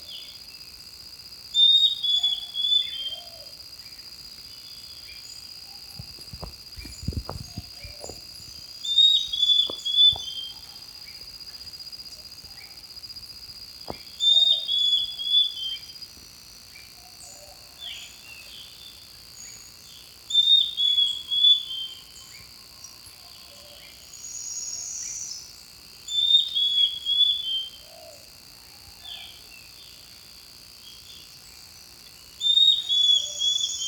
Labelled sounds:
Cordillera Azul Antbird (Myrmoderus eowilsoni)
- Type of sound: song